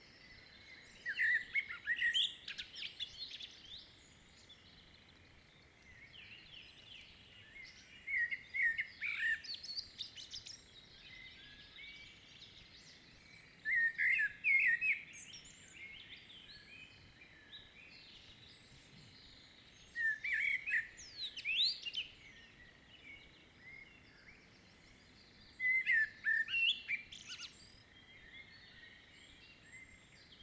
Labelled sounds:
Common Blackbird (Turdus merula)
- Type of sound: song